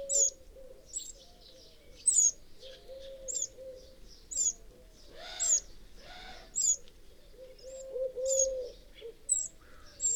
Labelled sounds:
Eurasian Wren (Troglodytes troglodytes)
- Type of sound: call